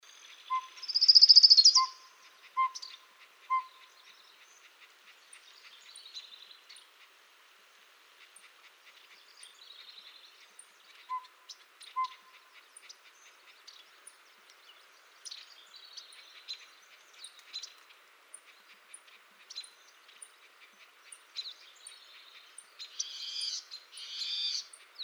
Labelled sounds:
Orange-crowned Warbler (Leiothlypis celata)
- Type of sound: song
- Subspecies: orestera
- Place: Heliograph Peak, Pinaleno Mtns, Graham County, Arizona, United States
- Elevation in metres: 2700
- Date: 2015-06-04 06:42